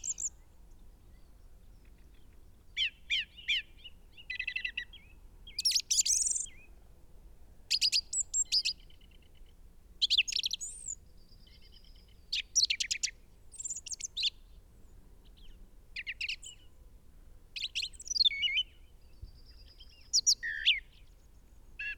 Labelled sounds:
Song Thrush (Turdus philomelos)
- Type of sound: song